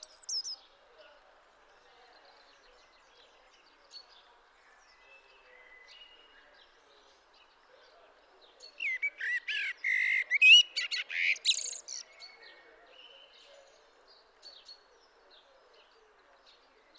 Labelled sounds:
Common Blackbird (Turdus merula)
- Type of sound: song